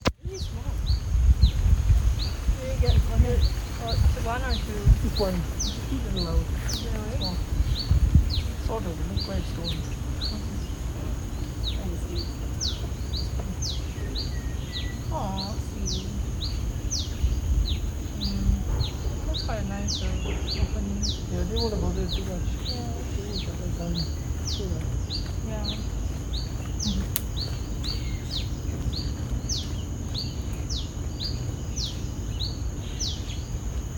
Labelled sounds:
Brown-throated Sunbird (Anthreptes malacensis)
- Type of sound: call
- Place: Pasir Ris Park, Singapore
- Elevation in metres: 10
- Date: 2020-12-31 12:00